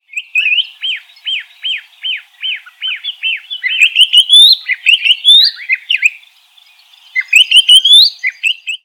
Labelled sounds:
Black-backed Puffback (Dryoscopus cubla)
- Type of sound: call
- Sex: male
- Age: adult
- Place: City of Matlosana (near Klerksdorp), Southern DC, North West, South Africa
- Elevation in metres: 1400
- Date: 2021-02-10 05:30
- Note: Calling from scattered thorn trees against hill